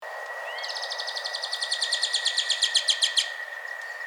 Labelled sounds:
Amazon Kingfisher (Chloroceryle amazona)
- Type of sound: song
- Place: Rio Guanabano, Chiriqui Province, Panama
- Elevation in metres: 5
- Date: 2009-03-22 17:30